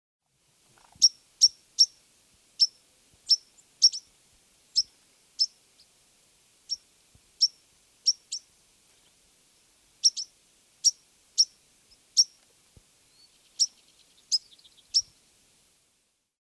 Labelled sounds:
Chaco Sparrow (Rhynchospiza strigiceps)
- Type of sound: call
- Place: Villa General Belgrano, Cordoba, Argentina
- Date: 2009-09-20